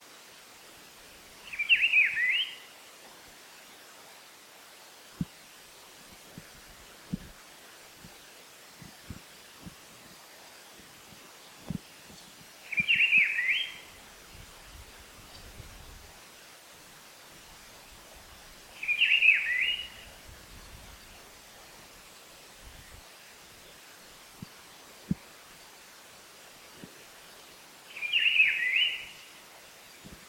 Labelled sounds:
Rufous-browed Peppershrike (Cyclarhis gujanensis)
- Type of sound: song
- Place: El, Zacatal, Tatumbla, Francisco Morazan, Honduras
- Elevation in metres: 1500
- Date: 2014-12-18 09:30